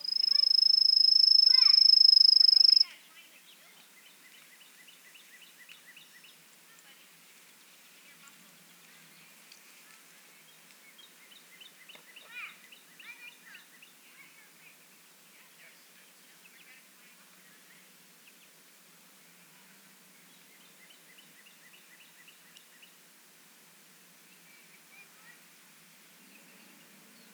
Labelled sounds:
Chipping Sparrow (Spizella passerina)
- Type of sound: song